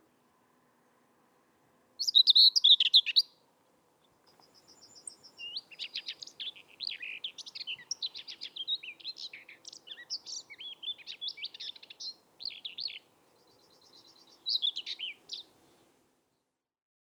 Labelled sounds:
Common Whitethroat (Curruca communis)
- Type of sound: song